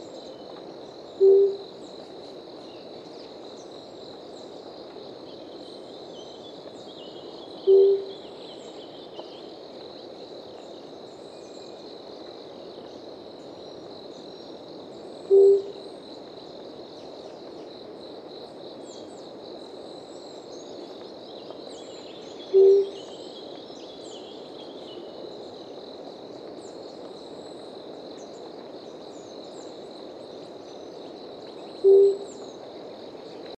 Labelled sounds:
Amethyst Brown Dove (Phapitreron amethystinus)
- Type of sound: song